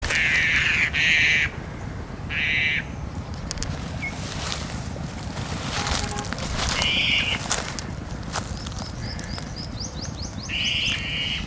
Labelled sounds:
Black-collared Starling (Gracupica nigricollis)
- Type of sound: call
- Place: tx. Ninh Hòa, Khánh Hòa, Vietnam
- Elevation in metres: 10
- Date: 2016-01-08 08:00